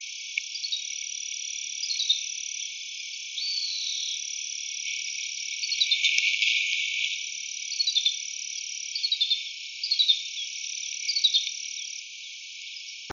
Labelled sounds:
Black-headed Greenfinch (Chloris ambigua)
- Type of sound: call, song
- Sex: male
- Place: Sapa, Vietnam
- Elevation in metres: 1600
- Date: 2009-04-06 13:00